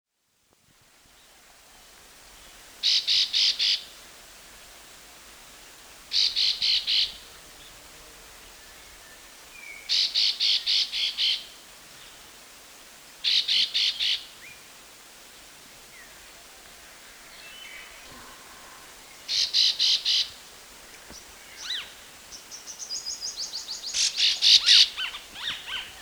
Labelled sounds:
Burmese Nuthatch (Sitta neglecta)
- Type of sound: song
- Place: Tmat Boey, Preah Vihear Province, Cambodia
- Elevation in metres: 100